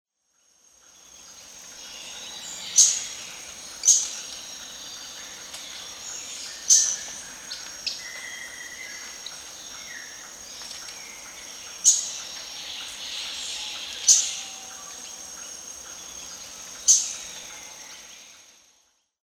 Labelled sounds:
Slaty-winged Foliage-gleaner (Philydor fuscipenne)
- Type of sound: call
- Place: Los Ríos: 'Río Palenque Science Center', Ecuador
- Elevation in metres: 200